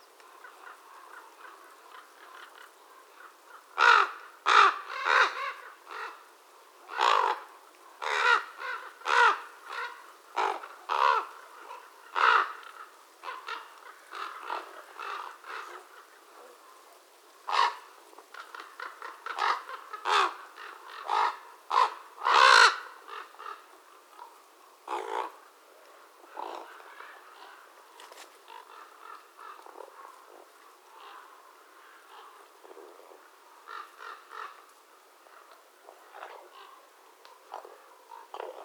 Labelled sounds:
Northern Raven (Corvus corax)